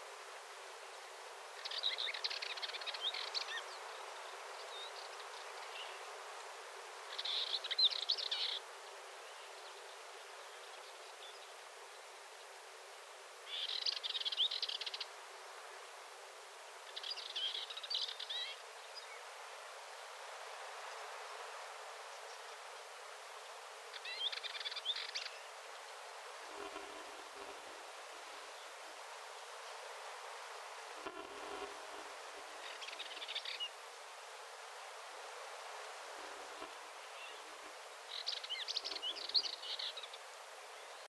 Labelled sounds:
Dartford Warbler (Curruca undata)
- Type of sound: song